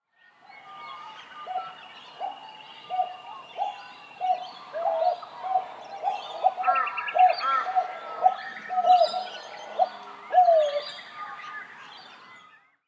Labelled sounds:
Bar-shouldered Dove (Geopelia humeralis)
- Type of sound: song
- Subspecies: inexpectata
- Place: Artemis Station, Queensland, Australia
- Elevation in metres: 110
- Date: 2018-08-28 07:00